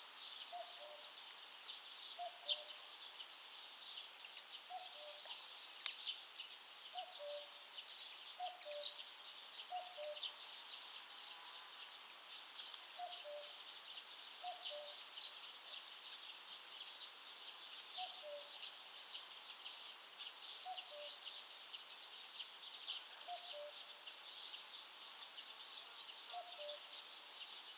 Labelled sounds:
Eurasian Tree Sparrow (Passer montanus)